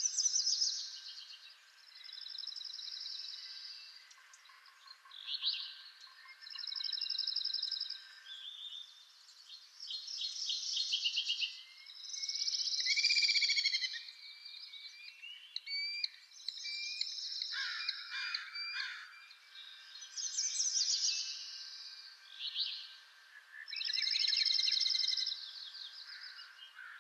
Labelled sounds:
Merlin (Falco columbarius)
- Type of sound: call